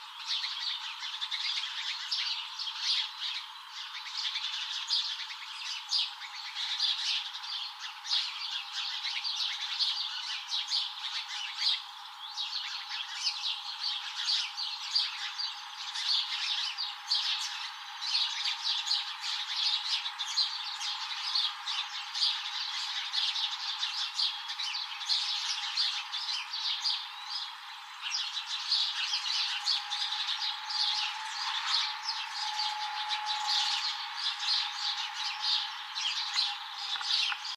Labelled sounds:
House Sparrow (Passer domesticus)
- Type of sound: call